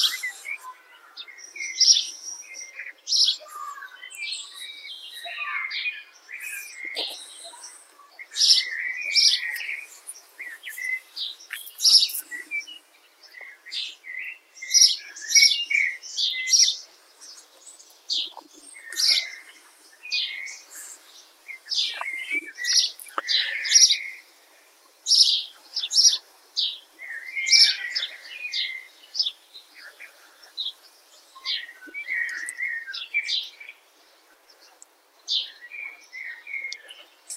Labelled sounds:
House Sparrow (Passer domesticus)